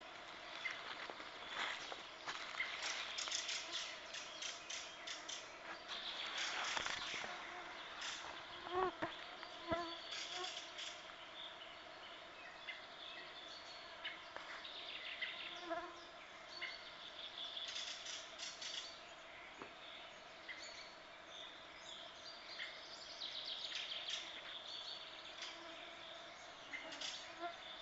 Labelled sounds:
Redwing (Turdus iliacus)
- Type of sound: alarm call
- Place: Kilemarskiy rayon, Mari El Republic, Russian Federation
- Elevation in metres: 90
- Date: 2013-05-30 09:00